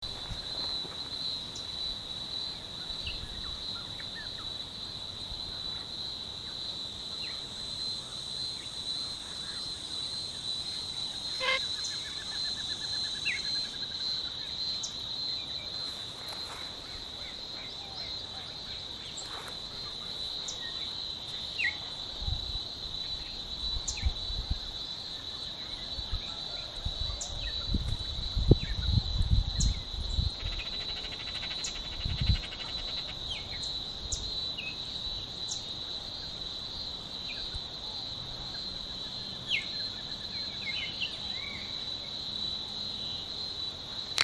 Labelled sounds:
Baltimore Oriole (Icterus galbula)
- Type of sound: call, song
- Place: Laguna Villa Royal, Caserío La Paz, Honduras
- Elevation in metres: 1000
- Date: 2017-04-13 10:00